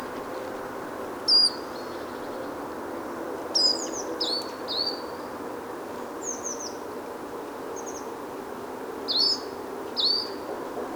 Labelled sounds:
Coal Tit (Periparus ater)
- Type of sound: call
- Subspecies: ater
- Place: Eisfeld, Thüringen, Germany
- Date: 2010-10-26